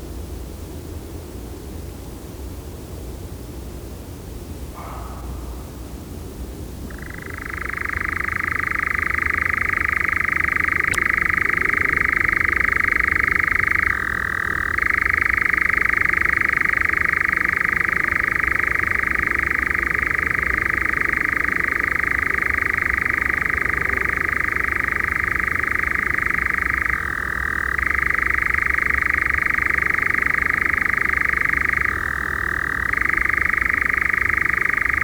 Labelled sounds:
European Nightjar (Caprimulgus europaeus)
- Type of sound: song